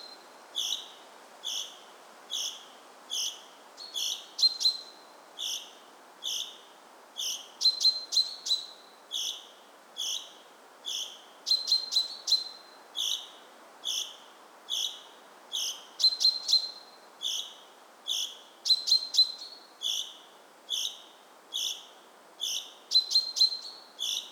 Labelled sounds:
Common Chaffinch (Fringilla coelebs)